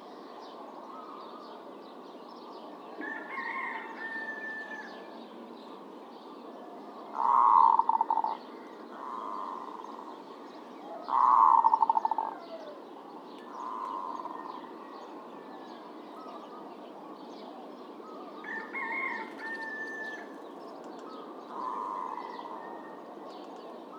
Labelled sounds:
Zebra Dove (Geopelia striata)